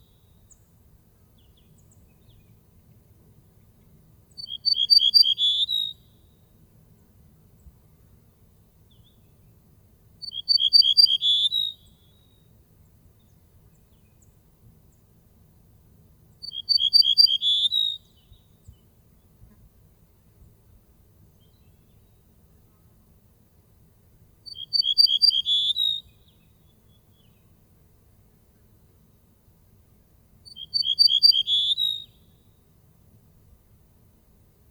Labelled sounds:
Ortolan Bunting (Emberiza hortulana)
- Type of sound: song